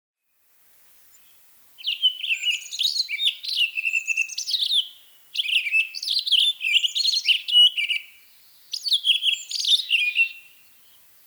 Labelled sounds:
Townsend's Solitaire (Myadestes townsendi)
- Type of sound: dawn song
- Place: Ellis Rd, Amador County, California, United States
- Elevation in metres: 1900
- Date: 2022-05-20 05:23